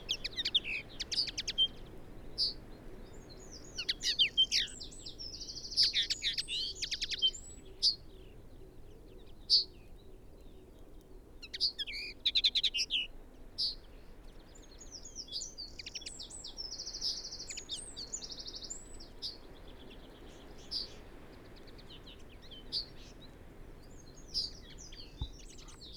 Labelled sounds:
Common Linnet (Linaria cannabina)
- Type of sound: song